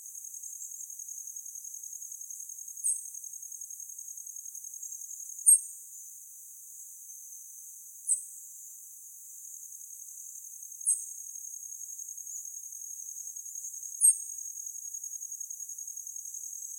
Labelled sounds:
Blue Dacnis (Dacnis cayana)
- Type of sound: call
- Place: Barro Colorado Island, Colón, Panama
- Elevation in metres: 80
- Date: 2015-02-13 07:00
- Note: Single 'seep' contact(?) call from birds in canopy of 120 year-old forest